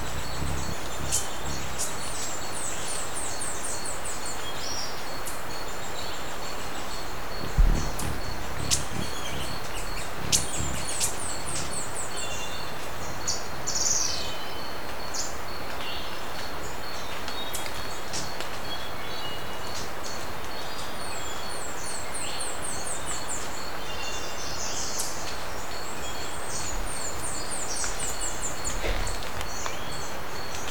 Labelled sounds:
Montane Woodcreeper (Lepidocolaptes lacrymiger)
- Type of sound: song